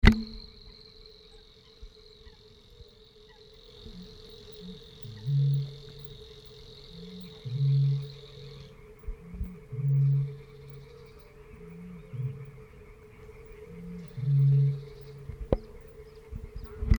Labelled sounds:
Eurasian Bittern (Botaurus stellaris)
- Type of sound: song
- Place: Gmina Milicz (near Tworzymirki), milicki, Województwo dolnośląskie, Poland
- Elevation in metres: 100
- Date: 2017-04-22 04:30
- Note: Booming contains 5 booms (syllabes), 4th has changed sound structure so-called poor boom